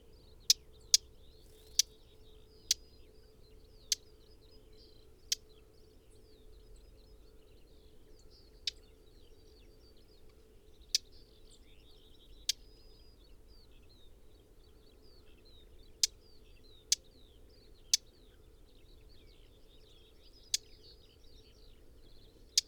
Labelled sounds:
Lesser Whitethroat (Curruca curruca)
- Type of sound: call